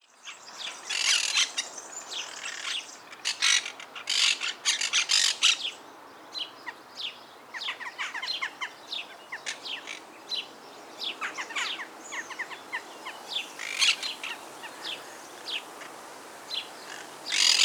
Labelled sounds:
Monk Parakeet (Myiopsitta monachus)
- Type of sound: call
- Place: L'Alt Empordà (near Castelló d'Empúries), Girona, Catalunya, Spain
- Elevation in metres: 0
- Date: 2017-06-17 09:15